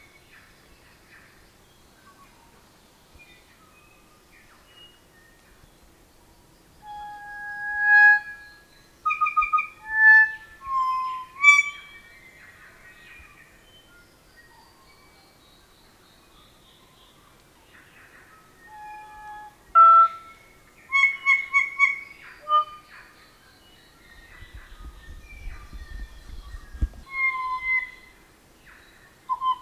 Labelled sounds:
North Island Kokako (Callaeas wilsoni)